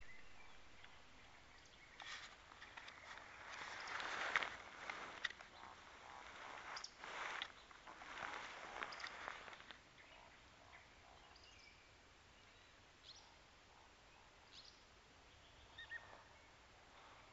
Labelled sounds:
Eurasian Woodcock (Scolopax rusticola)
- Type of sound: flight call
- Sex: male
- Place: Poretskiy rayon, Chuvashia, Russian Federation
- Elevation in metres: 80
- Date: 2013-04-20 21:00